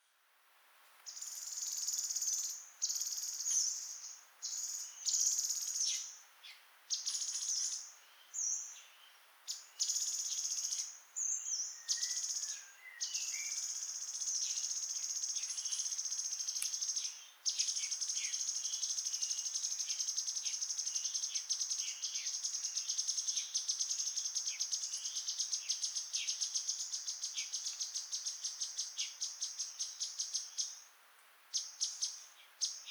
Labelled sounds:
Grey-headed Canary-flycatcher (Culicicapa ceylonensis)
- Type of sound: call
- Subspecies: calochrysea
- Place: Konglor valley, Ban Gnang, Khammouane, Laos
- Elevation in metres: 200
- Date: 2022-12-28 10:00
- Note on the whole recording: 1-2 birds calling persistently (alarm?)